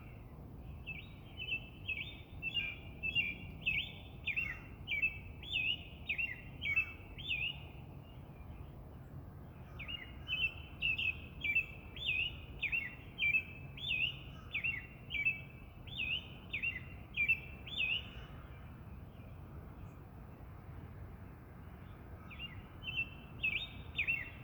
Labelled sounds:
American Robin (Turdus migratorius)